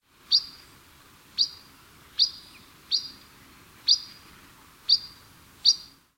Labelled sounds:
European Pied Flycatcher (Ficedula hypoleuca)
- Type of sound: alarm call
- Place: Mietoistenlahti, Mynämäki, Southwest Finland, Finland
- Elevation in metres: 0
- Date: 2011-07-23 07:00